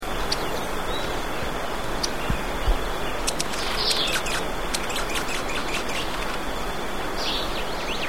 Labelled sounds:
Blue-tailed Emerald (Chlorostilbon mellisugus)
- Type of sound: call, song
- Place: Along road down to the Río Khatu; near Inquisivi, La Paz 2050 -, Bolivia
- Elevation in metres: 2900
- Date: 1994-01-30 7:10